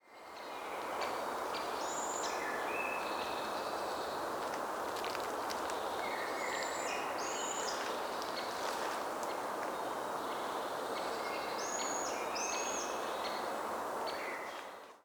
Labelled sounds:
Eurasian Pygmy Owl (Glaucidium passerinum)
- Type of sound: call
- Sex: female
- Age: adult
- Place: Dresden, Sachsen, Germany
- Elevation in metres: 260
- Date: 2021-03-03 17:15
- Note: no luring, bird in vicinity of nesting tree